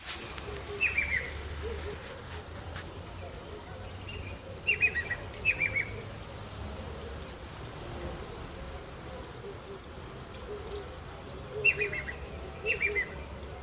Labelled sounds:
Red-faced Mousebird (Urocolius indicus)
- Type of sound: call
- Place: Cape Town, Cape Town, Western Cape, South Africa
- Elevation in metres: 30
- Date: 2018-03-13 11:30
- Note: No modification. A pair of adults in a tree